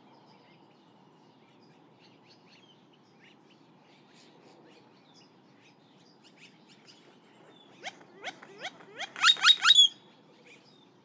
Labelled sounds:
Great-tailed Grackle (Quiscalus mexicanus)
- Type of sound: song